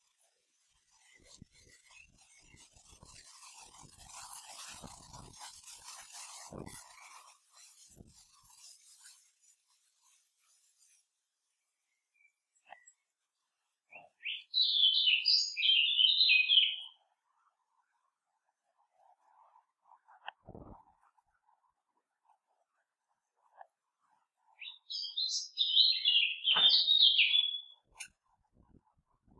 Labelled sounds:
Eurasian Blackcap (Sylvia atricapilla)
- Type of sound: song